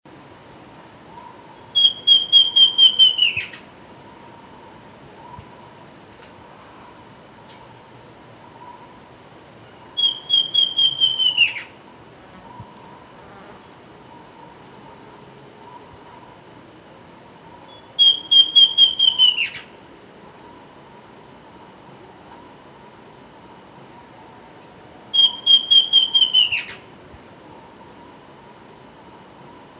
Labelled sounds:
Southern Chestnut-tailed Antbird (Sciaphylax hemimelaena)
- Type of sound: song
- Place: Rio Tapajós, Apuí, Amazonas, Brazil
- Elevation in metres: 112
- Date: 2008-03-12 15:55